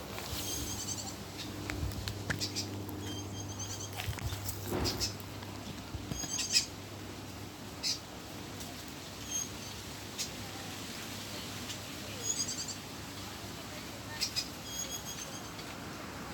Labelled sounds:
Canary White-eye (Zosterops luteus)
- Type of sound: song
- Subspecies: luteus
- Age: adult
- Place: Lee Point, Darwin Municipality, Northern Territory, Australia
- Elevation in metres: 10
- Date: 2021-08-07 11:09
- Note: vocalisations made while foraging